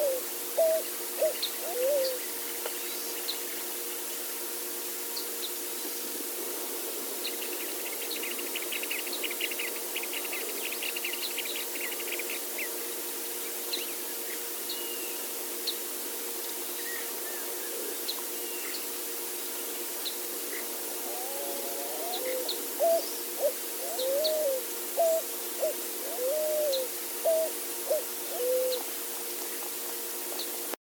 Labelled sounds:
Picazuro Pigeon (Patagioenas picazuro)
- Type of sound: song